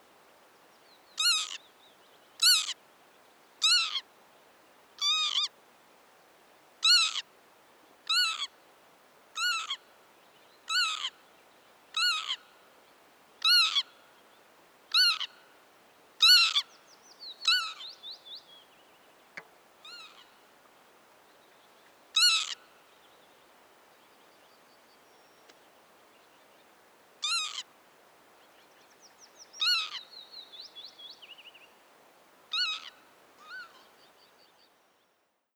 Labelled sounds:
Northern Lapwing (Vanellus vanellus)
- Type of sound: alarm call